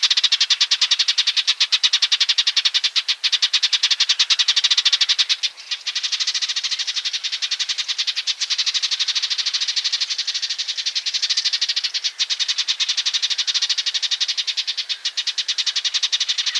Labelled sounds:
Melodious Warbler (Hippolais polyglotta)
- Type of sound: alarm call
- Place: Vauvert, Gard, Languedoc-Roussillon, France
- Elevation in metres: 0
- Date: 2017-06-14 17:00
- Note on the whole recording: Two birds alarming near the nest